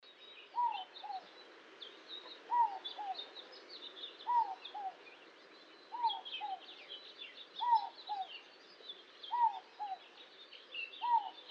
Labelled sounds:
Inca Dove (Columbina inca)
- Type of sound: song
- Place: Portal, Arizona, United States
- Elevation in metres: 1400
- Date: 2015-06-24 08:34